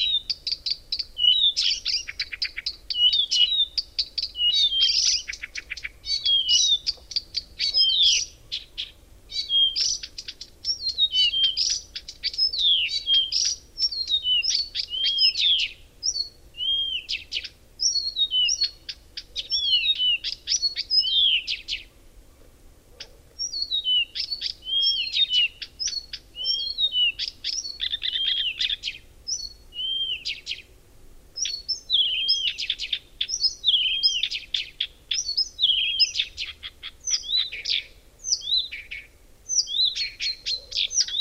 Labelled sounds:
Blyth's Reed Warbler (Acrocephalus dumetorum)